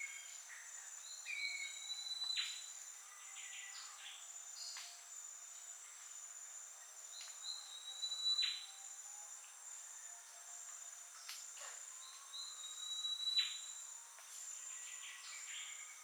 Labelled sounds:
Mangrove Whistler (Pachycephala cinerea)
- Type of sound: subsong